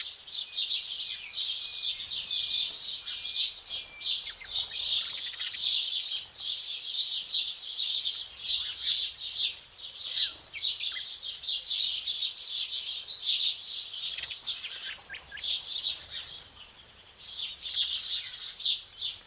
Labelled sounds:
House Sparrow (Passer domesticus)